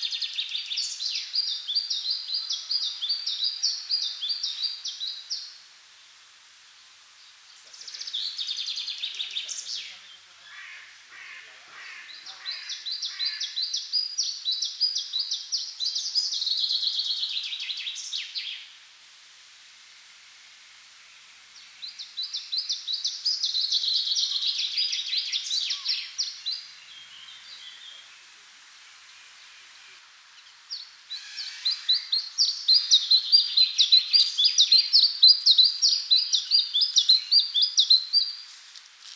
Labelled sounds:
Common Chiffchaff (Phylloscopus collybita)
- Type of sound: song